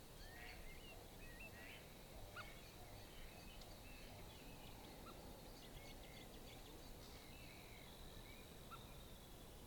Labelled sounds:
Common Moorhen (Gallinula chloropus)
- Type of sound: call
- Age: adult
- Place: Trunvel, Tréogat, Finistere, Brittany, France
- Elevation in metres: 0
- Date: 2022-03-04 20:23